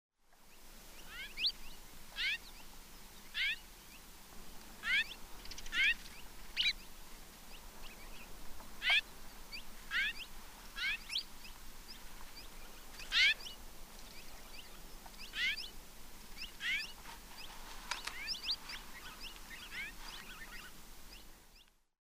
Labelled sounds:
Mongolian Finch (Bucanetes mongolicus)
- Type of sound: call
- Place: Sogety Valley, Kazakhstan
- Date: 2023-05-19 16:00